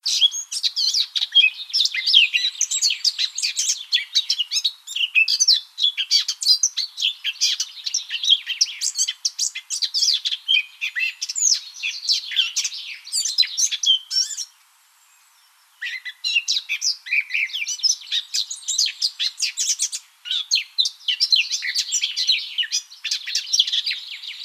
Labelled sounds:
Eurasian Blackcap (Sylvia atricapilla)
- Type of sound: song
- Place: Monasteiro Lluc, Serra Tramuntana, Spain
- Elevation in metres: 480
- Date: 2017-03-11 09:00